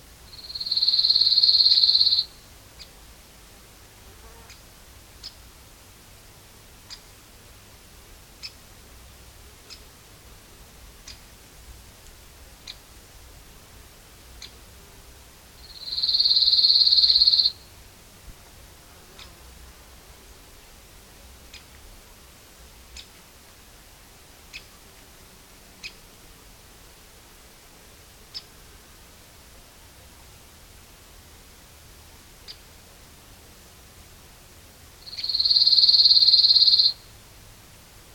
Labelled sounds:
Cirl Bunting (Emberiza cirlus)
- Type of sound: song